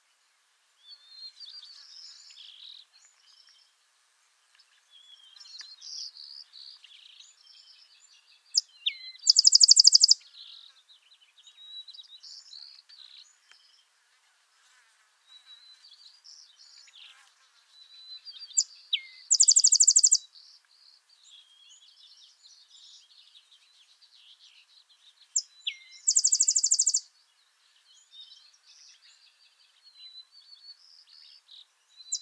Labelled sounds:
Rufous-winged Sparrow (Peucaea carpalis)
- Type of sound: song